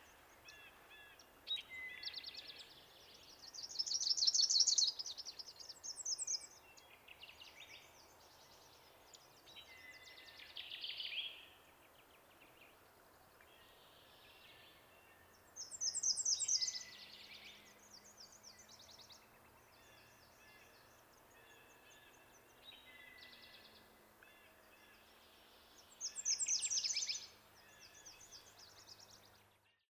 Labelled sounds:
Nashville Warbler (Leiothlypis ruficapilla)
- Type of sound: song